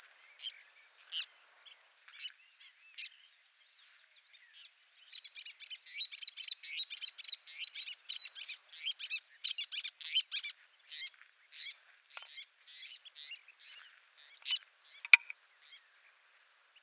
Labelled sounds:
Least Tern (Sternula antillarum)
- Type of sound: flight call
- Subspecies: browni
- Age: adult
- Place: Salina, Sinaloa, Mexico
- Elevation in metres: 0
- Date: 2020-06-08 08:00